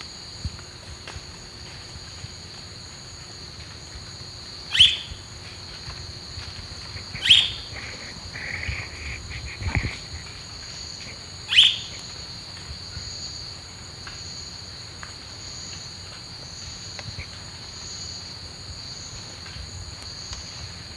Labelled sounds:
Ash-throated Gnateater (Conopophaga peruviana)
- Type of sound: call